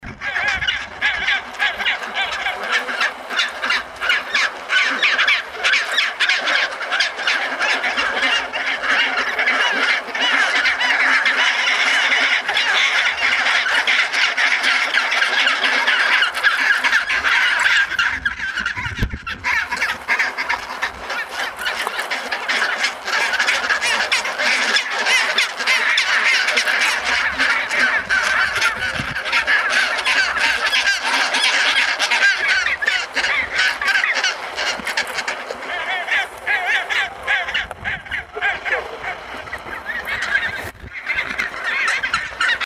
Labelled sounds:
Chinstrap Penguin (Pygoscelis antarcticus)
- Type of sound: call
- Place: Half Moon Bay Chinstrap Penguin Colony, Antarctica
- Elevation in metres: 10
- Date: 2016-03-23 15:00